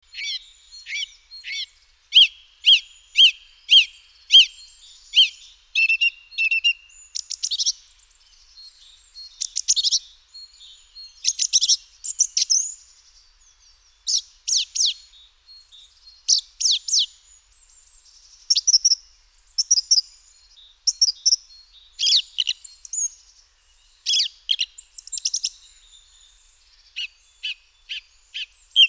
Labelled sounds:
Song Thrush (Turdus philomelos)
- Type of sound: song
- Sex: male
- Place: Bois de Vincennes, Paris, Île-de-France, France
- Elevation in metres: 60
- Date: 2020-02-14 08:00